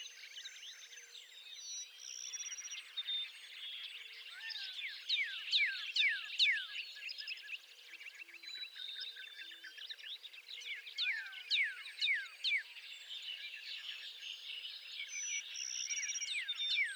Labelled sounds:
Pyrrhuloxia (Cardinalis sinuatus)
- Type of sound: song